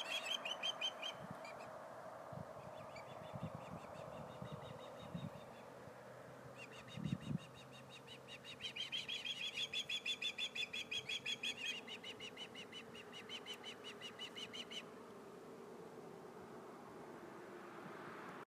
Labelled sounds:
Western Osprey (Pandion haliaetus)
- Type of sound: call